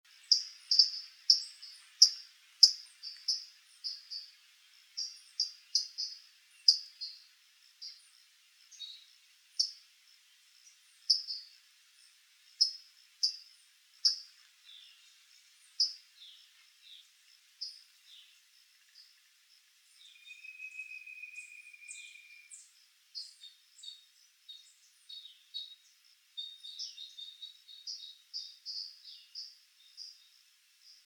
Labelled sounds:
Buff-rumped Warbler (Myiothlypis fulvicauda)
- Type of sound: call
- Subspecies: significans
- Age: adult
- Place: Sadiri Lodge, Bolivia
- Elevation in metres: 900
- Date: 2023-11-04 17:32
- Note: best in the first 10 seconds